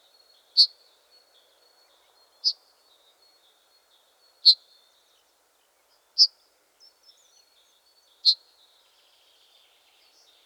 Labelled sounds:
Yellowhammer (Emberiza citrinella)
- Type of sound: call